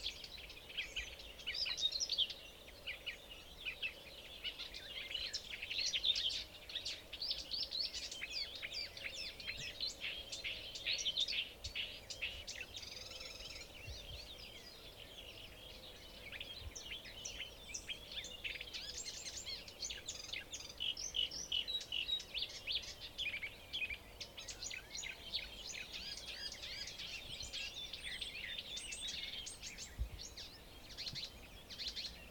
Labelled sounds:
Marsh Warbler (Acrocephalus palustris)
- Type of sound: song